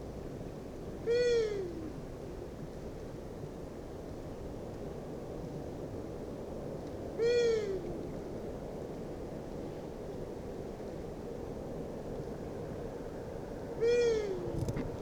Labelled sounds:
Long-eared Owl (Asio otus)
- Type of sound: song